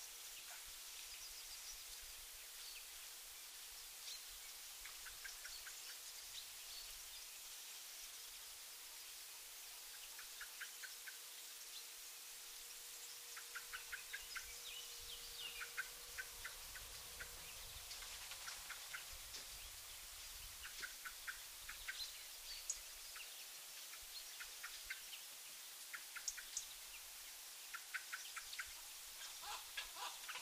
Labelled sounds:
Common Blackbird (Turdus merula)
- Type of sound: flight call